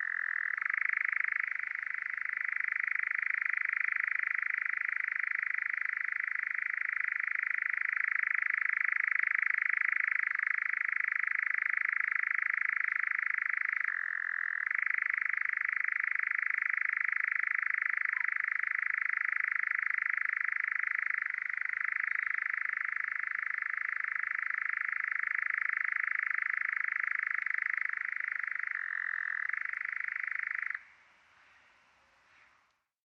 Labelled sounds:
European Nightjar (Caprimulgus europaeus)
- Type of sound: song